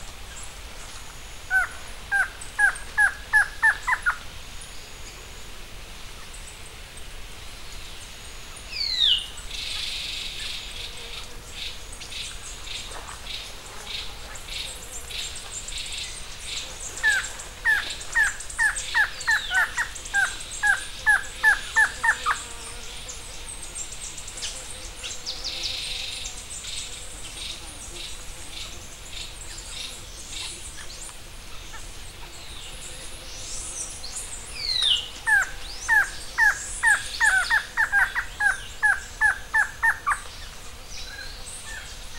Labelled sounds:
Northern Slaty Antshrike (Thamnophilus punctatus)
- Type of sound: song
- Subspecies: punctatus
- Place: Finca Vuelta Larga, Sucre, Venezuela
- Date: 2003-07-29 10:00
- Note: ID certainty 100%. (Archiv. tape 173 side B track 6 seq. A)